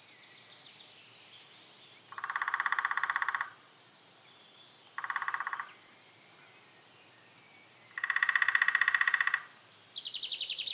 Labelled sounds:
Lesser Spotted Woodpecker (Dryobates minor)
- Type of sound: drumming